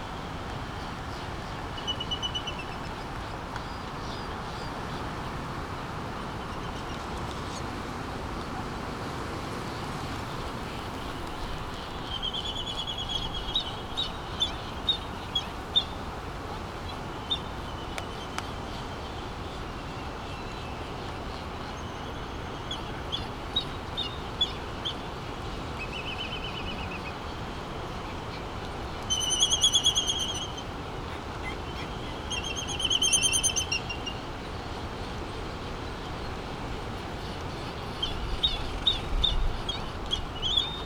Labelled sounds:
Laysan Albatross (Phoebastria immutabilis)
- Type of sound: display